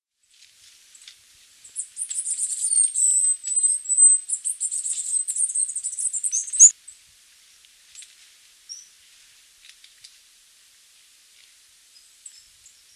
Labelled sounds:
Masked Flowerpiercer (Diglossa cyanea)
- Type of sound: song
- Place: Manu road high, Peru
- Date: 2009-07-19 09:00
- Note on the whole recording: ID certainty 100%. (Archiv. tape 541 side A track 88 seq. A)